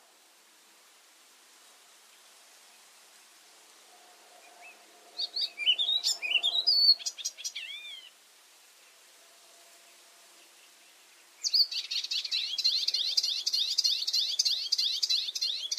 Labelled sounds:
Icterine Warbler (Hippolais icterina)
- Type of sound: song